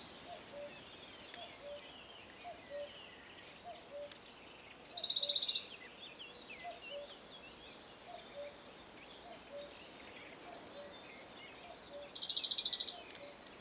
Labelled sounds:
Western Bonelli's Warbler (Phylloscopus bonelli)
- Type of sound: song